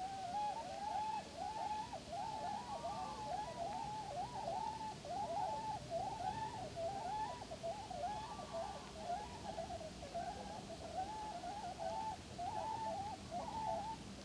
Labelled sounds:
Tundra Swan (Cygnus columbianus)
- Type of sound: nocturnal flight call